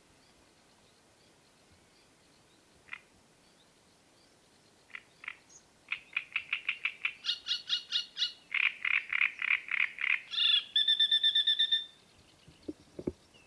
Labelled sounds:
Great Reed Warbler (Acrocephalus arundinaceus)
- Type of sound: song